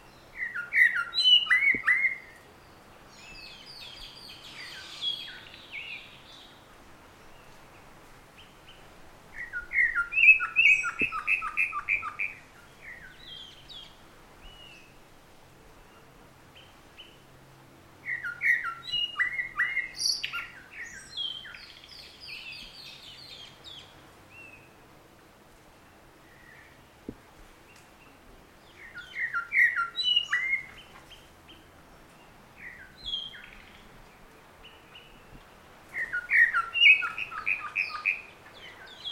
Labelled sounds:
Blue-and-white Mockingbird (Melanotis hypoleucus)
- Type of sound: song